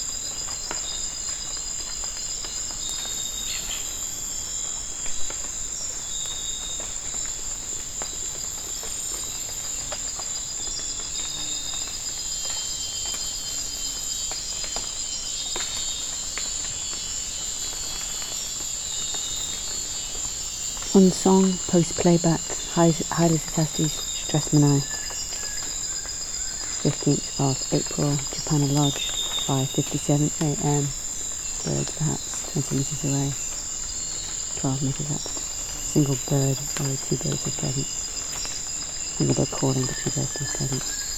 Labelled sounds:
Bar-bellied Woodcreeper (Hylexetastes stresemanni)
- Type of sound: song